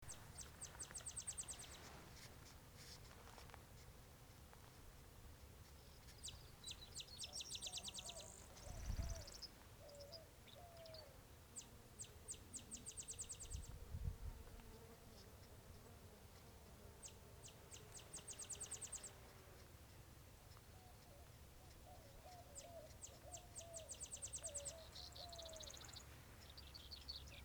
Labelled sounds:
Rufous-winged Sparrow (Peucaea carpalis)
- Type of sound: song
- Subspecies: carpalis
- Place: Lower Chino Canyon, Pima County, Arizona, United States
- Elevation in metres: 1100
- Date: 2016-04-27 06:45